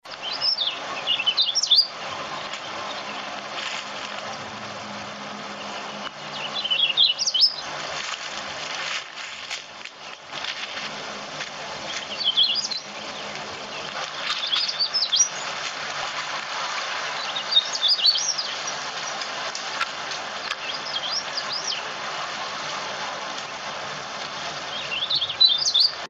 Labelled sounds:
Magnolia Warbler (Setophaga magnolia)
- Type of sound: song
- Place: Forth Hood, Texas, United States
- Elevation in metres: 260
- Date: 2010-05-14 10:30